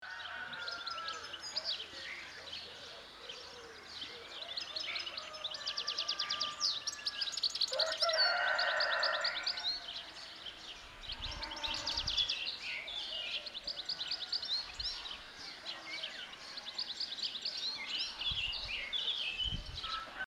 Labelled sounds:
European Goldfinch (Carduelis carduelis)
- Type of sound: song
- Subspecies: carduelis
- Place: Toky, Pidvolochys'kyi district, Ternopil's'ka oblast, Ukraine
- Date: 2017-05-13 08:26